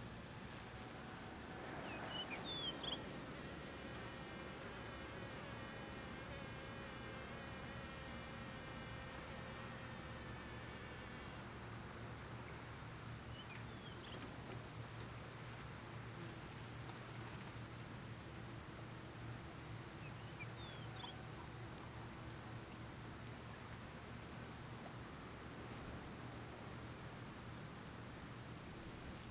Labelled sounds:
Blue Rock Thrush (Monticola solitarius)